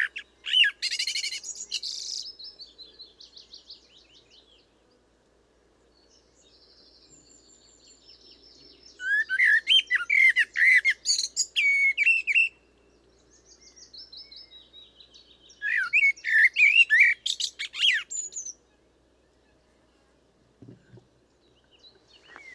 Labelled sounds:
Common Blackbird (Turdus merula)
- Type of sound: song